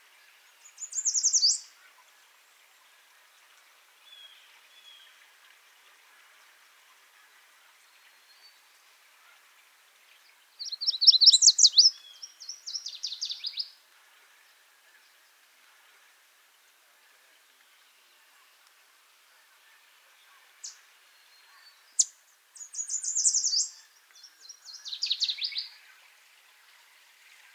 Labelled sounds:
American Yellow Warbler (Setophaga aestiva)